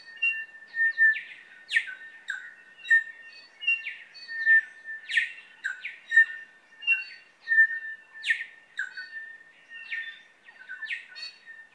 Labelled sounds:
New Zealand Bellbird (Anthornis melanura)
- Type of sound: song